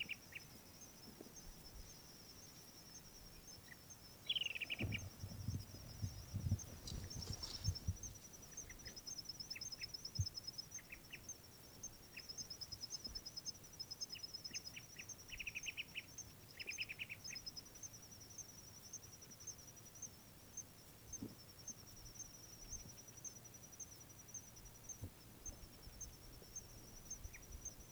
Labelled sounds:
Sharp-tailed Grass Tyrant (Culicivora caudacuta)
- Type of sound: call, song
- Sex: female, male
- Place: Bom Jesus, Rio Grande do Sul, Brazil
- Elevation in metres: 1000
- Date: 2018-09-07 09:30